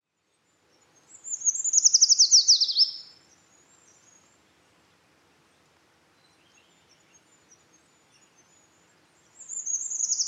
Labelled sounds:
Eurasian Treecreeper (Certhia familiaris)
- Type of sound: song
- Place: Överrödå, Umeå, Västerbottens län, Sweden
- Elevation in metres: 280
- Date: 2023-06-09 06:00